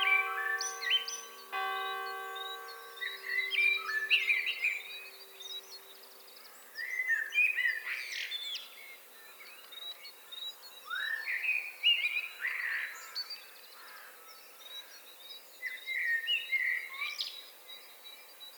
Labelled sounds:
Common Blackbird (Turdus merula)